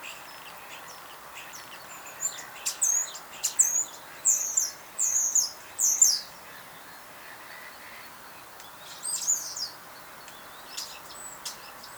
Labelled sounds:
Common Starling (Sturnus vulgaris)